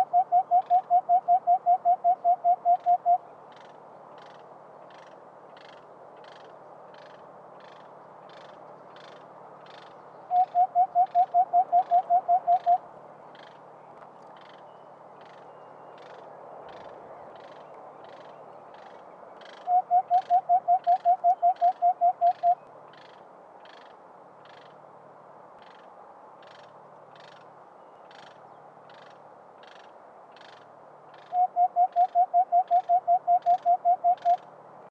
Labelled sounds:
Red-fronted Barbet (Tricholaema diademata)
- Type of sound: song